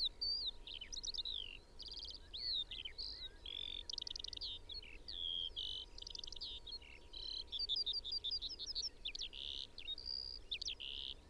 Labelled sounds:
Eurasian Skylark (Alauda arvensis)
- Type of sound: song